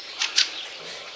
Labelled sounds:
Fieldfare (Turdus pilaris)
- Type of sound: call
- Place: Wartburgkreis (near Werra-Suhl-Tal), Kassel, Thüringen, Germany
- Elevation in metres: 220
- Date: 2022-06-01 08:00